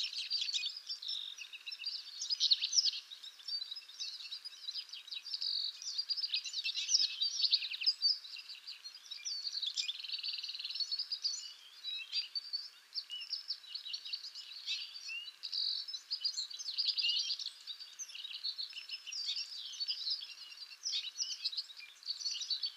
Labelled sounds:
Lawrence's Goldfinch (Spinus lawrencei)